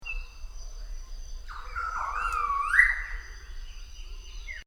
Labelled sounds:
Magnificent Riflebird (Ptiloris magnificus)
- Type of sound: song
- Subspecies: alberti
- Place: Iron Range National Park, QLD, Australia
- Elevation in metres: 100